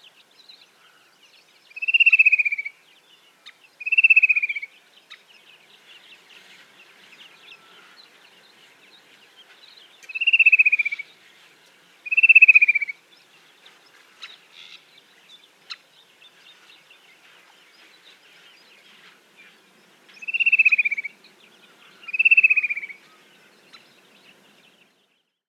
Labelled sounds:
Fan-tailed Cuckoo (Cacomantis flabelliformis)
- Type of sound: song